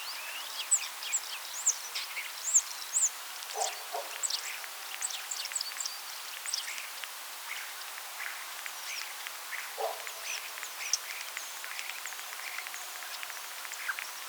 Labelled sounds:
Common Starling (Sturnus vulgaris)
- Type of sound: song
- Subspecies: vulgaris
- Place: Paslières, Puy-de-Dôme, Auvergne-Rhône-Alpes, France
- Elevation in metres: 400
- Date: 2019-08-19 20:00
- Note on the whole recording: Bird singing from the top of a tall tree (Sequoiadendron giganteum) in a private park, overlooking known starling nests. Background noises: dogs from the neighbourhood, ~30 barn swallows zipping around Distance: ~30m Equipment: Tascam DR-100mkIII + Sennheiser ME66/K6 + Rycote Super Softie Edits: -12dB high-pass filter at 1200Hz for the dog barks and distant traffic, +5dB amplification